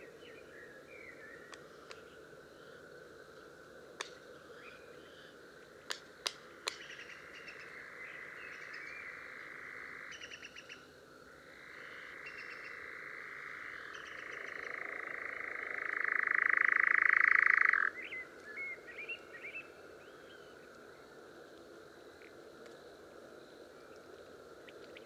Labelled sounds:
European Nightjar (Caprimulgus europaeus)
- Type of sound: song